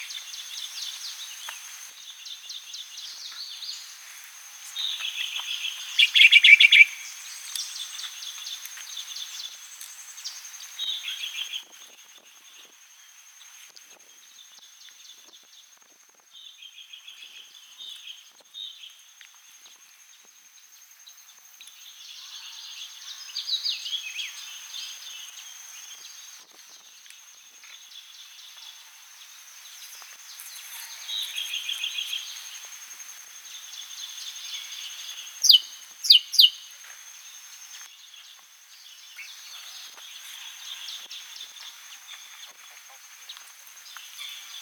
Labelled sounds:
Woodpecker Finch (Camarhynchus pallidus)
- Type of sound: call, song
- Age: adult
- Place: Bellavista (near El cascajo), Santa Cruz, Islas Galápagos, Ecuador
- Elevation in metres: 220
- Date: 2023-06-25 09:30
- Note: Calls and song from single individual perched in tree on Santa Cruz island